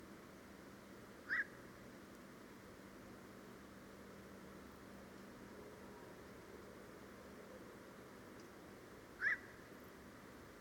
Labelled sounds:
Black-crowned Night Heron (Nycticorax nycticorax)
- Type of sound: nocturnal flight call
- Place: Saint-Junien, Haute-Vienne, Nouvelle-Aquitaine, France
- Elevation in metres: 220
- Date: 2021-09-22 22:53